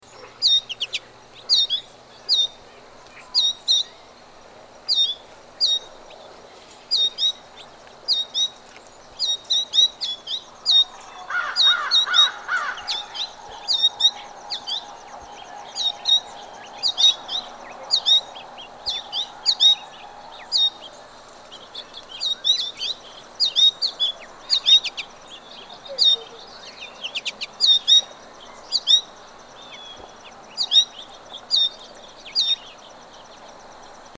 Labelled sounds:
American Goldfinch (Spinus tristis)
- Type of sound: call
- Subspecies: tristis
- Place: Cobb Lake area, Norvell Township, Jackson County, Michigan, United States
- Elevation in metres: 300
- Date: 2017-02-25 15:53